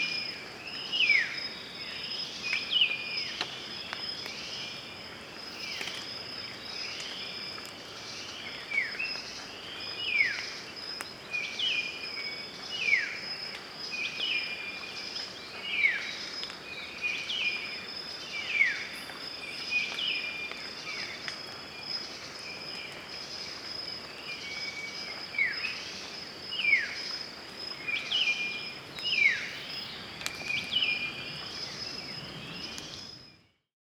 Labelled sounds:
Black-faced Monarch (Monarcha melanopsis)
- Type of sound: song